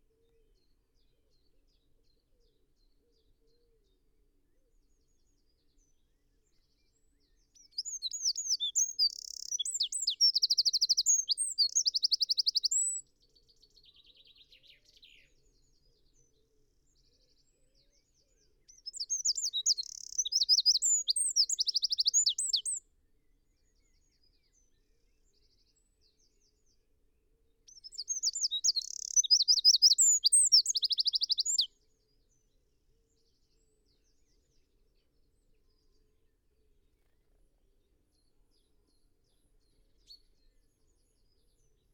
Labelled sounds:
Eurasian Wren (Troglodytes troglodytes)
- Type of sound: song